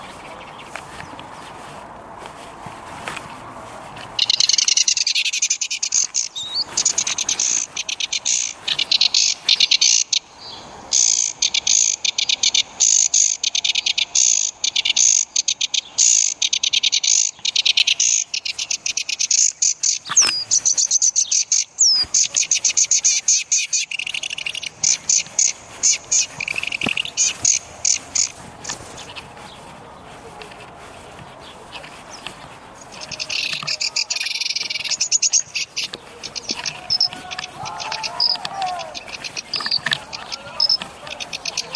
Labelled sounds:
Sedge Warbler (Acrocephalus schoenobaenus)
- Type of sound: alarm call, song
- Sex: male
- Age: adult
- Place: Tehran, Tehran, Tehran Province, Iran
- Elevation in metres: 10
- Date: 2022-05-19 08:00
- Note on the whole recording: Two birds were singing at one point (Great Reed Warbler and Sedge Warbler), and I cut out part of the recorded sound that belonged to Sedge Warbler. The habitat is a public park, and passing birds have been recorded in this park recently. I saw the bird among the French tamarisk tree in the eastern part of the park, which was cleaning its feathers, and then, in the presence of another bird, which I think was a female, it went among the branches of other tree and made this distinct sound